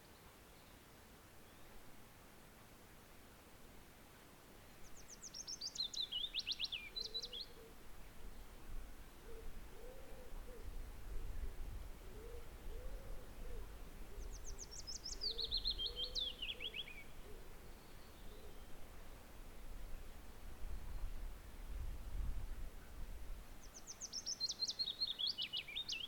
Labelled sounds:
Willow Warbler (Phylloscopus trochilus)
- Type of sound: song